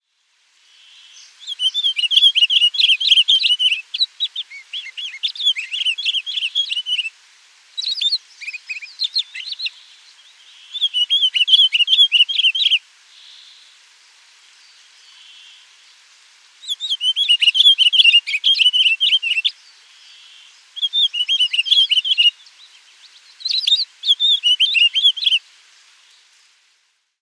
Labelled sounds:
Pine Grosbeak (Pinicola enucleator)
- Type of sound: song
- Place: Melkefoss, Sør-Varanger, Finnmark, Norway
- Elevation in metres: 30
- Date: 2018-06-10 11:30